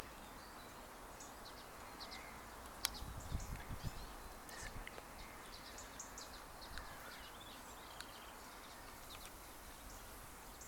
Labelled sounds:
Lesser Redpoll (Acanthis cabaret)
- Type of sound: flight call
- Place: Beddington Farm, London, United Kingdom
- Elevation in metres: 30
- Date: 2020-10-26 10:12
- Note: Slightly modified with High Pass Filter and amplified. Recorded using Tascam DR-05x recorder. Migrating autumn flock near wetlands